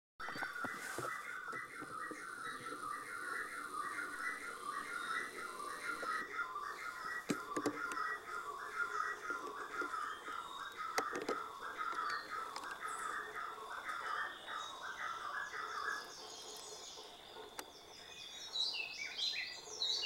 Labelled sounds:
Chestnut Wood Quail (Odontophorus hyperythrus)
- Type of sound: call
- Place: Ventanas Peak Road, Jardin, Antioquia, W Andes, Colombia
- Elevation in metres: 2500
- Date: 2015-06-27 06:30